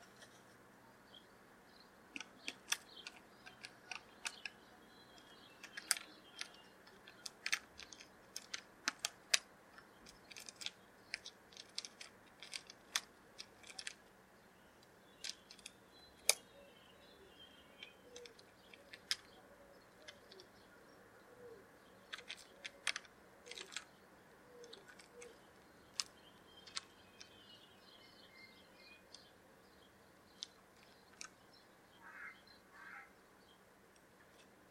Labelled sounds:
Hooded Crow (Corvus cornix)